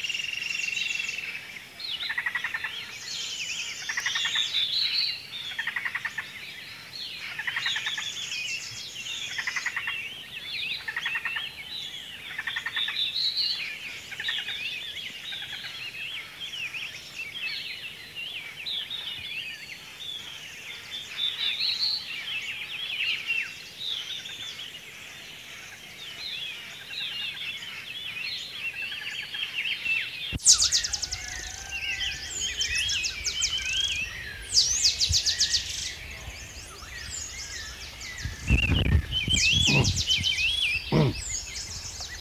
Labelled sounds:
Henna-hooded Foliage-gleaner (Clibanornis erythrocephalus)
- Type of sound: song